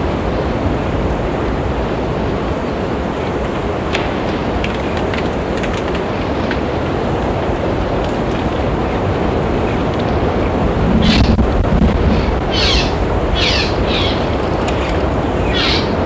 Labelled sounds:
Pitcairn Reed Warbler (Acrocephalus vaughani)
- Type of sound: song